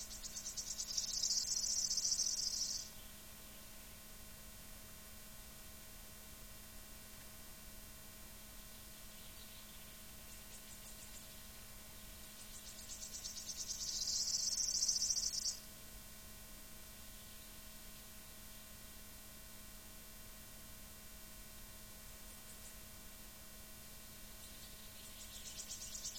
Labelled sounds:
Wood Warbler (Phylloscopus sibilatrix)
- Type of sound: song